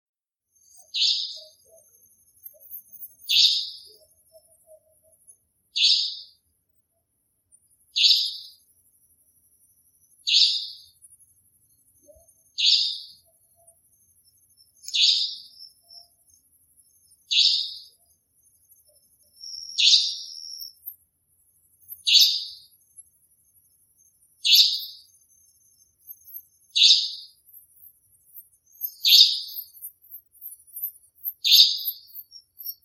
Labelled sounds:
Savanna Nightjar (Caprimulgus affinis)
- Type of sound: call
- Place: Lakshankata, Bankura, West Bengal, India
- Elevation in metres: 260
- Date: 2021-04-10 21:00